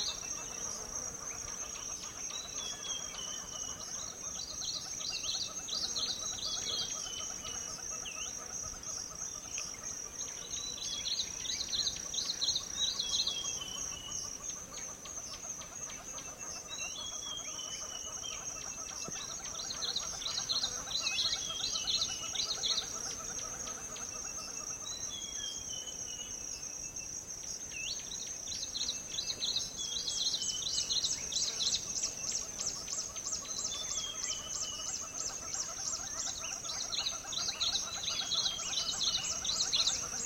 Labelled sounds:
Long-billed Crombec (Sylvietta rufescens)
- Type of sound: song